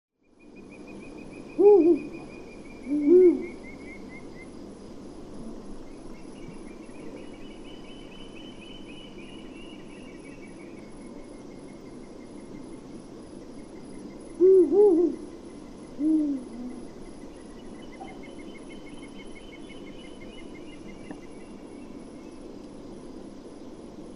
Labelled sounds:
Greyish Eagle-Owl (Bubo cinerascens)
- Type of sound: song
- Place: Mole National Park, Ghana
- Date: 2022-03-19 05:00